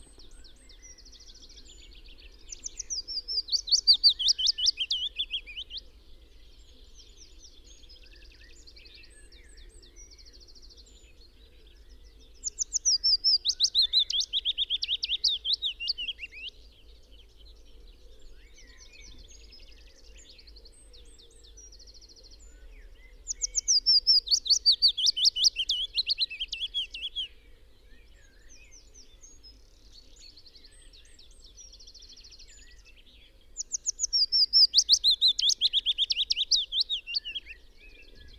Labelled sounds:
Willow Warbler (Phylloscopus trochilus)
- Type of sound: song
- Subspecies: trochilus
- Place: Ryedale District, (near Helperthorpe), North Yorkshire, England, United Kingdom
- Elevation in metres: 80
- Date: 2020-05-08 06:36